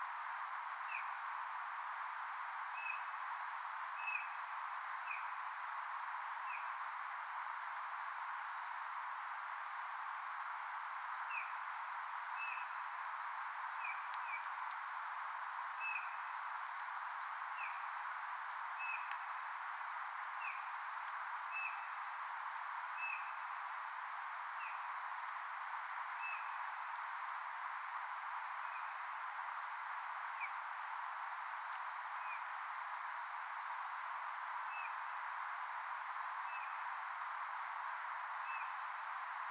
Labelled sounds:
Eurasian Bullfinch (Pyrrhula pyrrhula)
- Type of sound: call